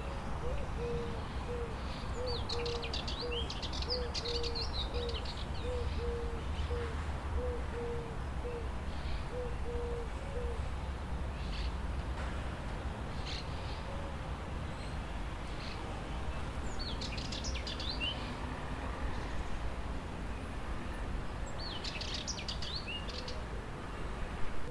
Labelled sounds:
Sardinian Warbler (Curruca melanocephala)